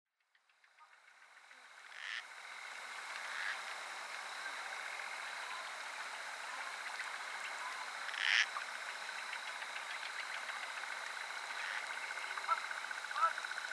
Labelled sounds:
Marsh Owl (Asio capensis)
- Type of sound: song
- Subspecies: tingitanus
- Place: Merja Zerga NP, Morocco
- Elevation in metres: 0
- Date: 2014-03-12 19:00
- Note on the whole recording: Exact location obscured